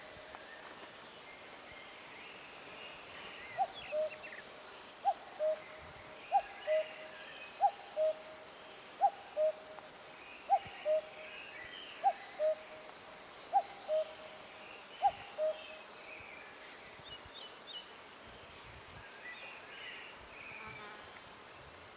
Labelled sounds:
Common Cuckoo (Cuculus canorus)
- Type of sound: song
- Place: Sunchang, Jeollabuk-do, South Korea
- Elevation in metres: 320
- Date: 2020-06-26 18:30